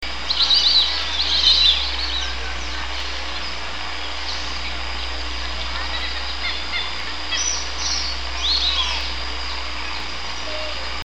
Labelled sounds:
White-faced Whistling Duck (Dendrocygna viduata)
- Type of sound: alarm call
- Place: Parque Dois Irmãos, Recife, Pernambuco, Brazil
- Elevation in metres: 0
- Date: 2006-10-08 8:40
- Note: Edge of dam